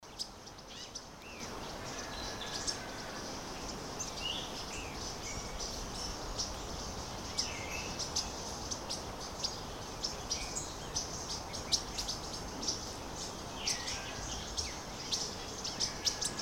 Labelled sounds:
Audubon's Warbler (Setophaga auduboni)
- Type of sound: call
- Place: Parque Los Colomos, Guadalajara, Jalisco, Mexico
- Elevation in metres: 1600
- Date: 2015-10-22 10:00